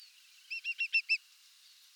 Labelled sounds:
Eurasian Whimbrel (Numenius phaeopus)
- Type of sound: flight call
- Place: Observatoire de la Réserve Naturelle de l'Estuaire de la Seine (near Gonfreville-l'Orcher), Seine-Maritime, Normandie, France
- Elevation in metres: 10
- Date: 2022-04-25 21:00